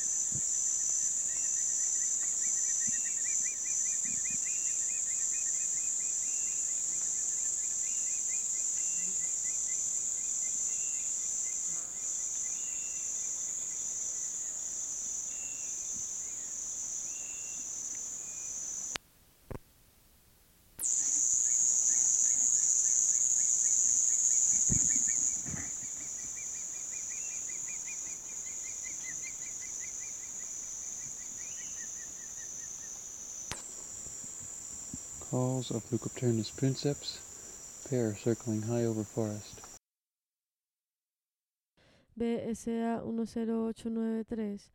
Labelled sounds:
Barred Hawk (Morphnarchus princeps)
- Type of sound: song